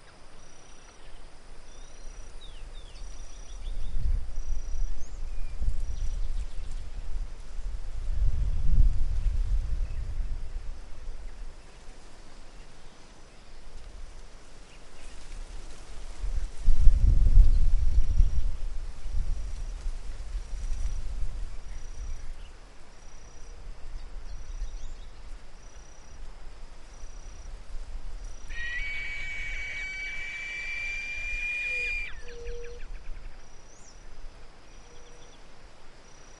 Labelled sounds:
Great Black Hawk (Buteogallus urubitinga)
- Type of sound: call